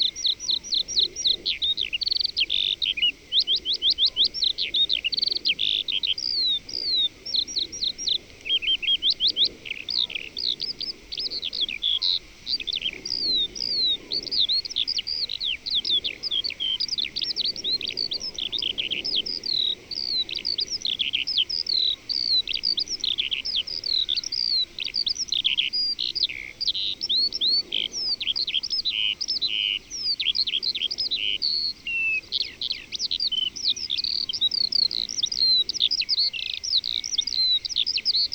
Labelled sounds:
Eurasian Skylark (Alauda arvensis)
- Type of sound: song